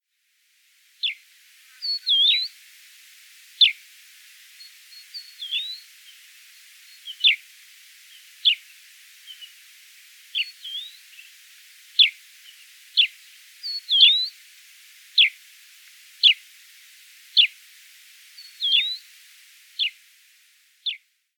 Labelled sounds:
Southern Grey-headed Sparrow (Passer diffusus)
- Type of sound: call
- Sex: male
- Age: adult
- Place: City of Matlosana, Southern DC, North West, South Africa
- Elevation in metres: 1400
- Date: 2020-01-12 15:00
- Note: Bird calling from top of tree